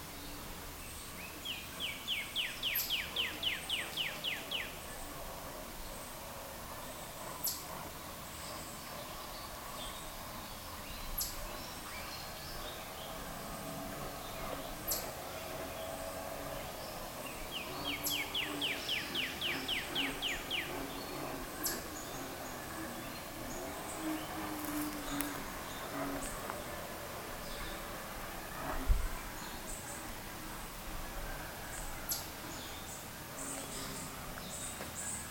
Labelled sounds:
Northern Cardinal (Cardinalis cardinalis)
- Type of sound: begging call, song
- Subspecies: cardinalis
- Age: juvenile
- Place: Croton Point Park, Croton-on-Hudson, Westchester County, New York, United States
- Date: 2016-06-04 12:15